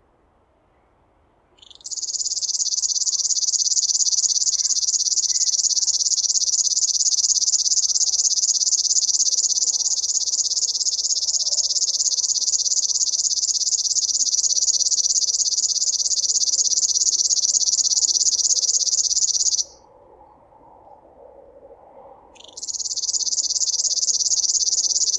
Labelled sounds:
River Warbler (Locustella fluviatilis)
- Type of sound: song